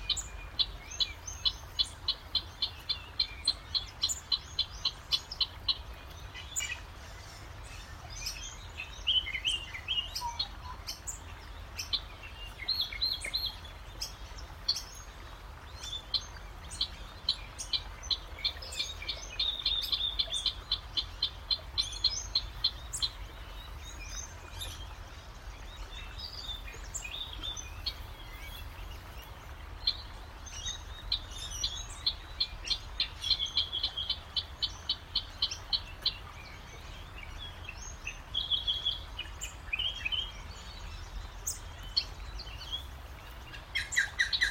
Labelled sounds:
Lewin's Rail (Lewinia pectoralis)
- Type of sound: call